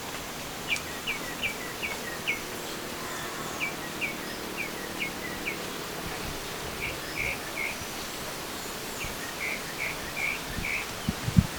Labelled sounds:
Northern Mockingbird (Mimus polyglottos)
- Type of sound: call